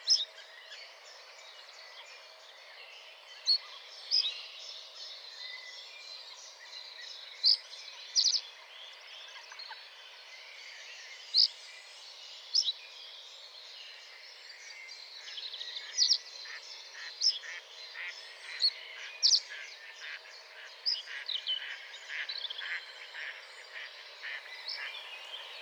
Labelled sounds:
Common Reed Bunting (Emberiza schoeniclus)